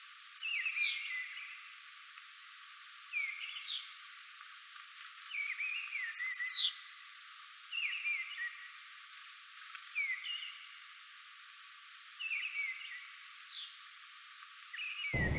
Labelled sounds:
Great Tit (Parus major)
- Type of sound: song